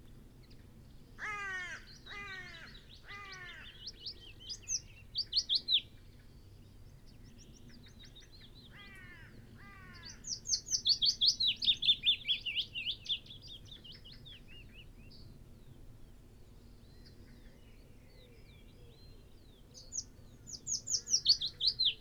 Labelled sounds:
Willow Warbler (Phylloscopus trochilus)
- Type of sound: song